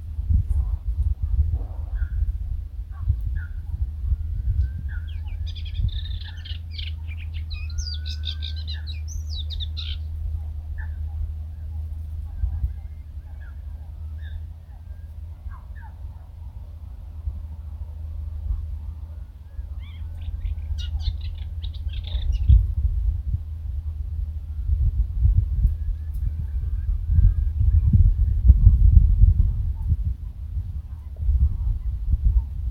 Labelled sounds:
Moustached Warbler (Acrocephalus melanopogon)
- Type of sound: song